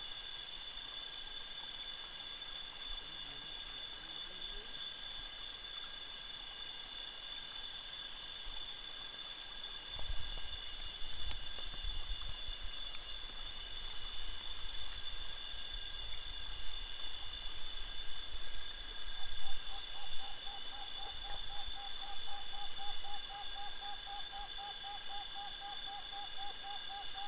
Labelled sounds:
Rufescent Screech Owl (Megascops ingens)
- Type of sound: song